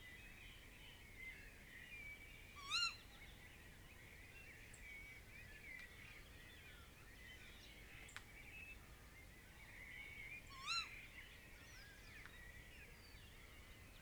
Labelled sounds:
Little Owl (Athene noctua)